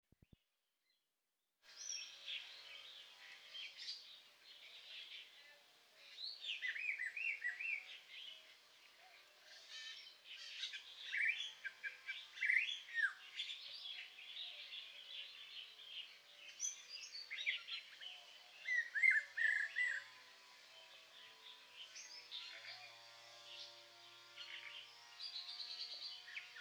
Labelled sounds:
Chinese Blackbird (Turdus mandarinus)
- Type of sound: song
- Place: 华东疗养院, Wu Xi Shi, Jiang Su Sheng, China
- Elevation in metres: 30
- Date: 2019-04-03 14:16